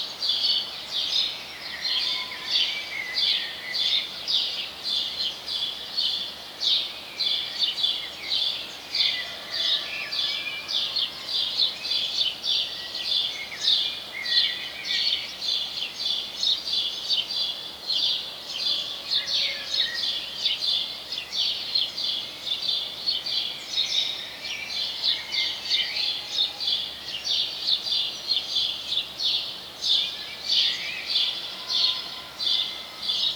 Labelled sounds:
House Sparrow (Passer domesticus)
- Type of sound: call